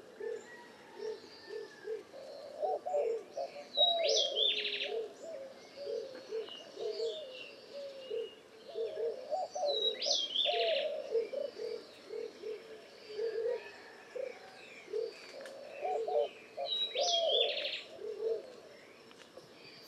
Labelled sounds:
Russet-crowned Motmot (Momotus mexicanus)